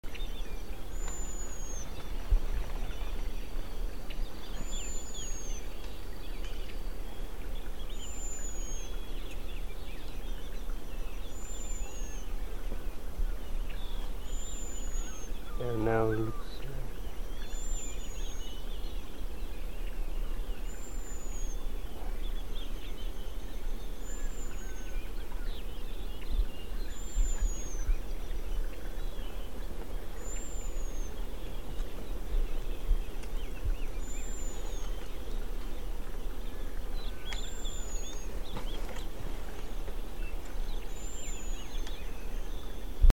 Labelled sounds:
Plumbeous-backed Thrush (Turdus reevei)
- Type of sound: call
- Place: Quebrada Shambo, Zona Reservada Laquipampa, Ferrenafe, Lambayeque, Peru
- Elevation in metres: 1400
- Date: 2006-02-16
- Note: This ID of this recording has not yet been independently confirmed calls from tree